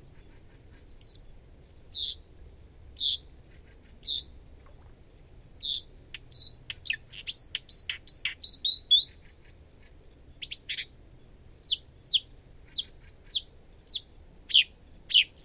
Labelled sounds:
Marsh Warbler (Acrocephalus palustris)
- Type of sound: song